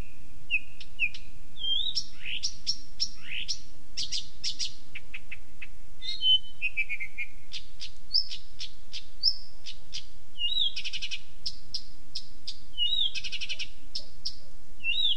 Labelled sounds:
Blyth's Reed Warbler (Acrocephalus dumetorum)
- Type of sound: song